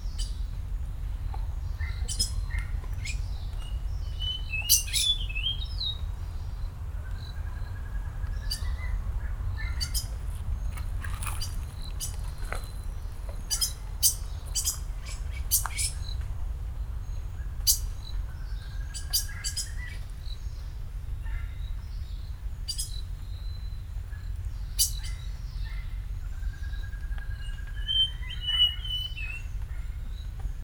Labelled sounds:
Blue-black Grosbeak (Cyanoloxia cyanoides)